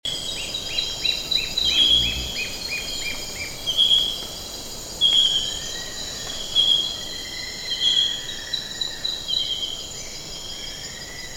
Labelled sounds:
White-flanked Antwren (Myrmotherula axillaris)
- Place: PNN Chiribiquete, cuñaré, Colombia
- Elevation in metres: 350
- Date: 2000-01-11